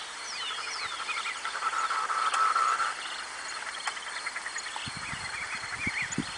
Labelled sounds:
South American Snipe (Gallinago paraguaiae)
- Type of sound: flight call, song
- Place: Vidal Ramos, Santa Catarina, Brazil
- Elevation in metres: 360
- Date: 2012-10-26 07:31